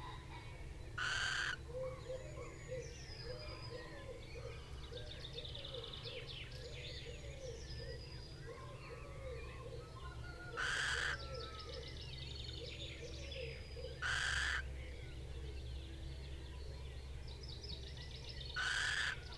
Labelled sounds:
Little Owl (Athene noctua)
- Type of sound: call